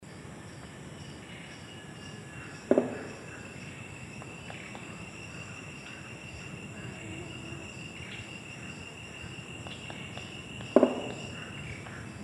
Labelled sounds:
Red-necked Woodpecker (Campephilus rubricollis)
- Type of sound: drumming
- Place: Rio Chandless, Parque Estadual Chandless, Manoel Urbano, Acre, Brazil
- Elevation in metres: 200
- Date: 2008-02-18 10:20
- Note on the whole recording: DCB 604-14